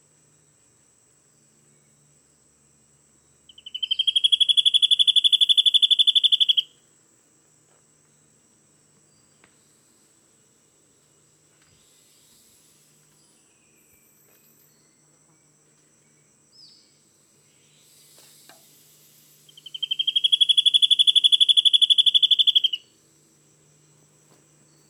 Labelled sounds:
Humaita Antbird (Myrmelastes humaythae)